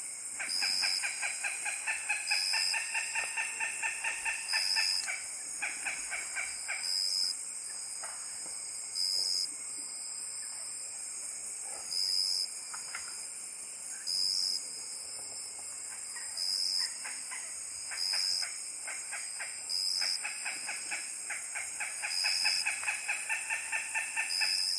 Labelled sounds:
Invisible Rail (Habroptila wallacii)
- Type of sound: alarm call